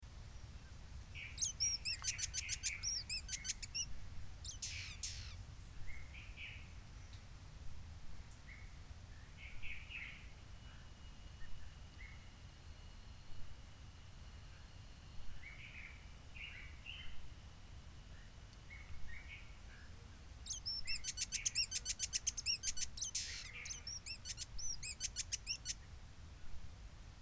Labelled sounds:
Dusky-throated Hermit (Phaethornis squalidus)
- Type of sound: song
- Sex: male
- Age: adult
- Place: Tijuca National Park, Rio de Janeiro, RJ, Brazil
- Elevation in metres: 600
- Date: 2019-10-12 11:27